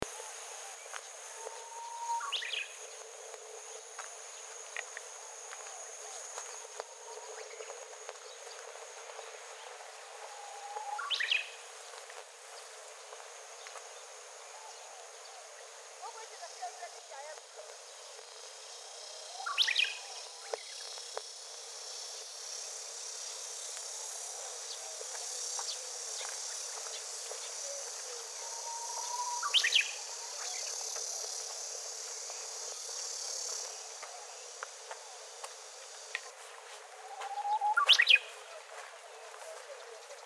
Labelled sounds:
Manchurian Bush Warbler (Horornis canturians)
- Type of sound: song
- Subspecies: canturians
- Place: Mahuangshan, Zhoushan Shi, Zhejiang Sheng, China
- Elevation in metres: 300
- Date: 2011-07-12 10:00